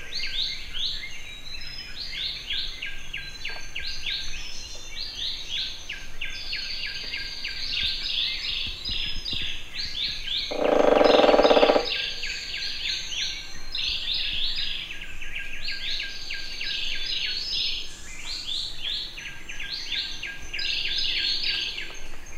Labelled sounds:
Pale-headed Woodpecker (Gecinulus grantia)